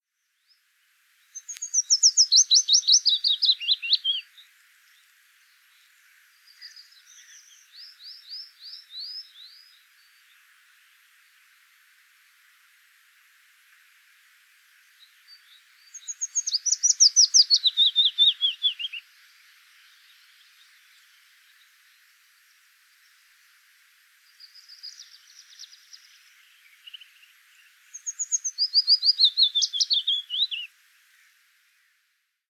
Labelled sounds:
Willow Warbler (Phylloscopus trochilus)
- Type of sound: song
- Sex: male
- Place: Maashorst - Begrazingsgebied, Netherlands
- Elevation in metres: 20
- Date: 2013-04-18 11:14
- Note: Singing in birches of app. 1 m high near a drinking pool for the highland cattle